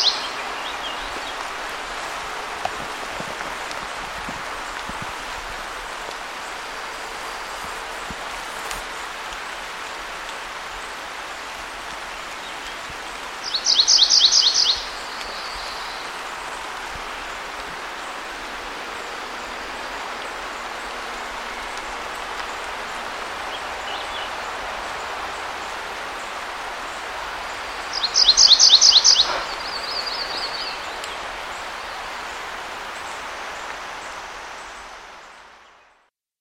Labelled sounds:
MacGillivray's Warbler (Geothlypis tolmiei)
- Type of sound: song